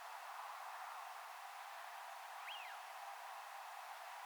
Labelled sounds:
Eurasian Wigeon (Mareca penelope)
- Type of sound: nocturnal flight call
- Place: Osona (near Prats de Lluçanès), Barcelona, Catalunya, Spain
- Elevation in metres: 700
- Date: 2022-03-09 04:20